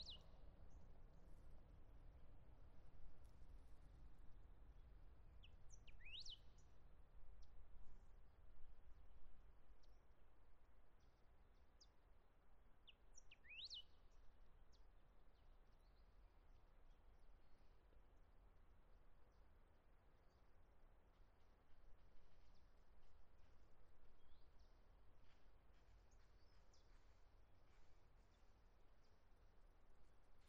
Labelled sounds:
Golden-billed Saltator (Saltator aurantiirostris)
- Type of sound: song